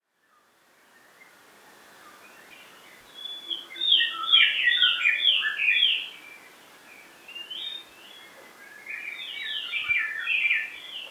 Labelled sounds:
White-browed Robin-Chat (Cossypha heuglini)
- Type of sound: call
- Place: Sesheke, Western Province, Zambia
- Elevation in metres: 950
- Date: 2018-09-20 05:47
- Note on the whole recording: Number of birds calling at Zambezi Mubala Lodge, Namibia. Amplification Peak -3.0dB, Noise Reduction 12dB, High Pass Filter 300hz 12dB